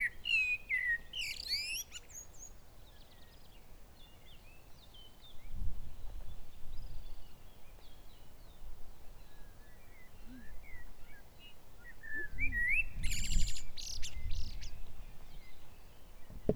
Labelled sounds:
Common Blackbird (Turdus merula)
- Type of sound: song
- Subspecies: azorensis
- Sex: male
- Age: adult, nestling
- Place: Fojo, Corvo, Açores, Portugal
- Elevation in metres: 240
- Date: 2023-05-25 16:40